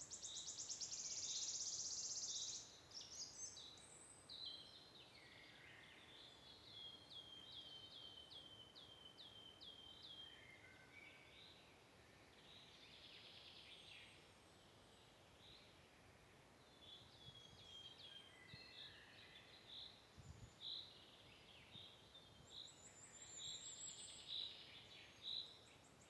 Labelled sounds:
Wood Warbler (Phylloscopus sibilatrix)
- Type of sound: song